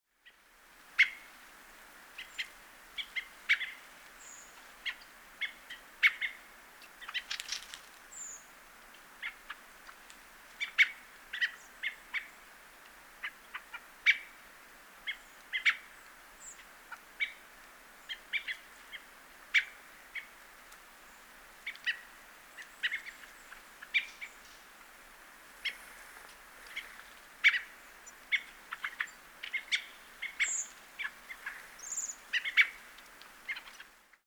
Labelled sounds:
Redwing (Turdus iliacus)
- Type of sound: call
- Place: Abisko National Park, Kiruna, Norrbottens län, Sweden
- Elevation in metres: 380
- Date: 2020-09-30